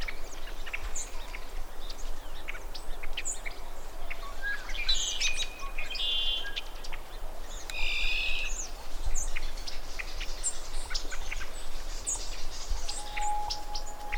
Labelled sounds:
American Robin (Turdus migratorius)
- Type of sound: call